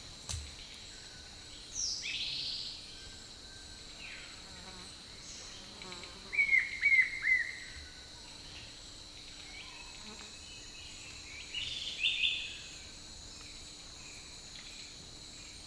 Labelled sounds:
Lawrence's Thrush (Turdus lawrencii)